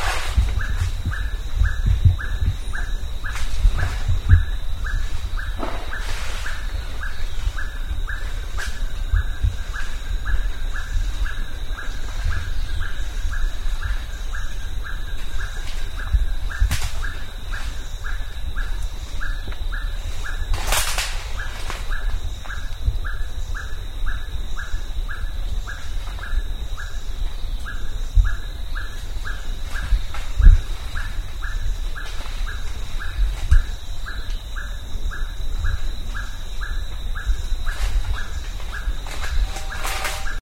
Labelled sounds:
Blackish Tapaculo (Scytalopus latrans)
- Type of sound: song